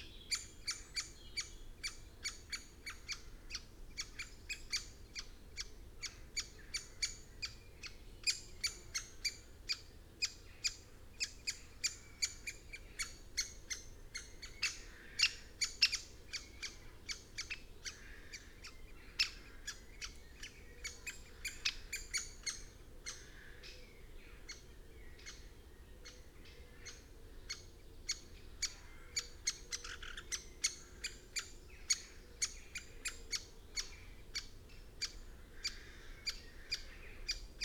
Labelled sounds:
Great Spotted Woodpecker (Dendrocopos major)